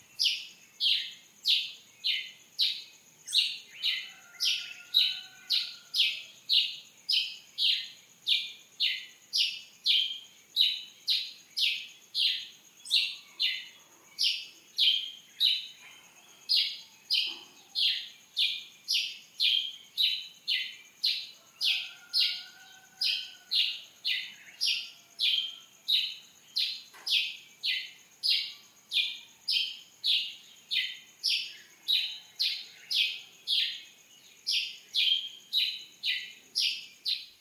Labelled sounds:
Northern Grey-headed Sparrow (Passer griseus)
- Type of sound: song
- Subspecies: griseus
- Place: Abomey Calavi, Abomey-Calavi, Atlantique, Benin
- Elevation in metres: 20
- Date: 2019-07-15 06:30